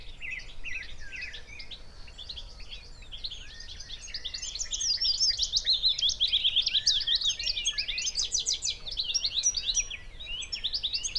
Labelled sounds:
European Goldfinch (Carduelis carduelis)
- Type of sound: call, song
- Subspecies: carduelis
- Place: Ryedale District, (near Helperthorpe), North Yorkshire, England, United Kingdom
- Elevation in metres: 80
- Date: 2020-05-17 06:42